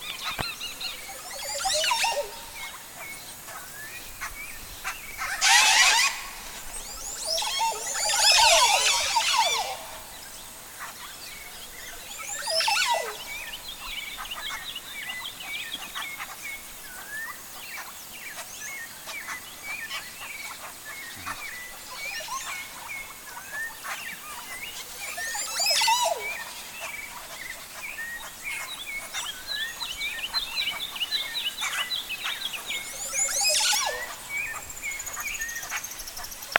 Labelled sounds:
Montezuma Oropendola (Psarocolius montezuma)
- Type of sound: masl approx song
- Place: Area of Selva Bananito lodge, Limón, Costa Rica
- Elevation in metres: 100
- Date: 2018-03-10 15:30